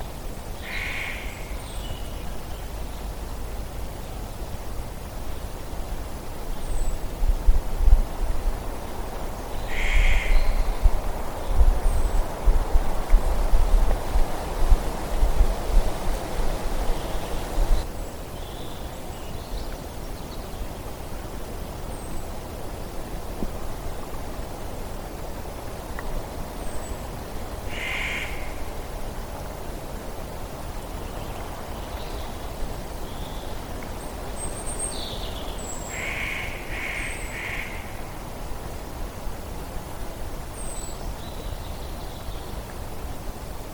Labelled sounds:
Spotted Nutcracker (Nucifraga caryocatactes)
- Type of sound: call